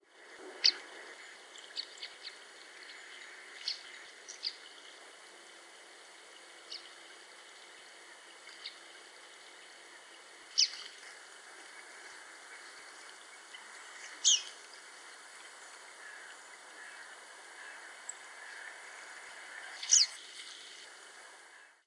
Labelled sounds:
Blyth's Pipit (Anthus godlewskii)
- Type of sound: call, flight call
- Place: Werkendam, Werkendam, Noord-Brabant, Netherlands
- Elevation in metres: 0
- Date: 2017-01-10 09:45
- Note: This recording is the same as XC349913.. but that particular recording is not suitable for playing on just smartphone-speaker (you can use that one on tablet and PC and plug-in speakers on smarthone)